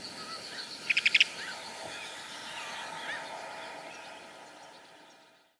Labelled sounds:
Ruddy Turnstone (Arenaria interpres)
- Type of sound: flight call
- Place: Saintes-Maries-de-la-Mer, Bouches-du-Rhône, Provence-Alpes-Côte d'Azur, France
- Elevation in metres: 0
- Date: 2017-08-15 07:00